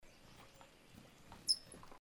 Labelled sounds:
Blue-throated Mountaingem (Lampornis clemenciae)
- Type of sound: call
- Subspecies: bessophilus
- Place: Portal, Arizona, United States
- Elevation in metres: 1400
- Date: 2011-05-31 06:45
- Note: chirp interaction call in flight